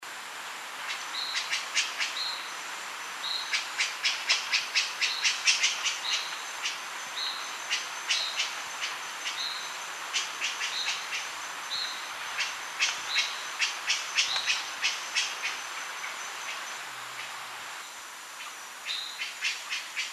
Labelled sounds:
Red-crowned Ant Tanager (Habia rubica)
- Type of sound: alarm call, call
- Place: Ribeirão Ronca Água, Estação Veracel, Santa Cruz Cabrália, Bahia, Brazil
- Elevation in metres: 85
- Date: 2004-02-08 17:49
- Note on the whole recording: DCB 468-20e